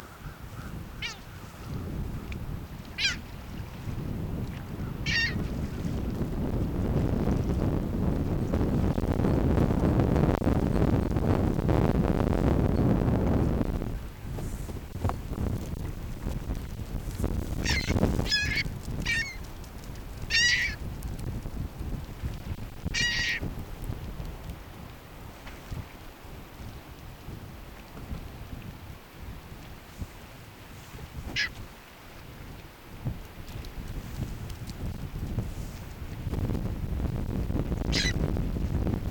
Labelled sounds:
Ring-billed Gull (Larus delawarensis)
- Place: West Bush Lake Park (near Minneapolis), Hennepin County, Minnesota, United States
- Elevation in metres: 260
- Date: 2021-10-29 11:00